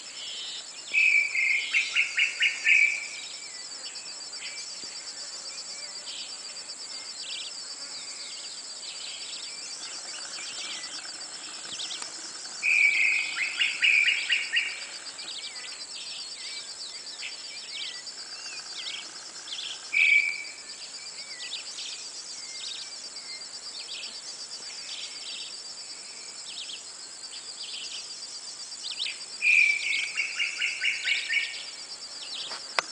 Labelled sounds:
Brown Tinamou (Crypturellus obsoletus)
- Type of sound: song
- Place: Cambará do Sul, Rio Grande do Sul, Brazil
- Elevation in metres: 950
- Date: 2011-11-29 07:14